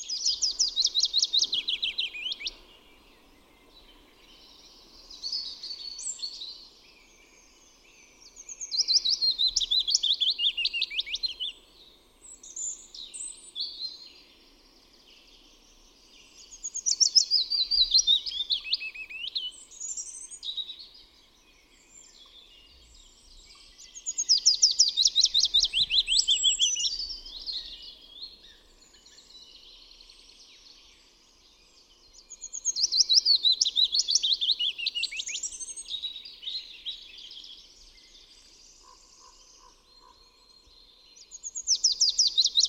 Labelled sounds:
Willow Warbler (Phylloscopus trochilus)
- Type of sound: song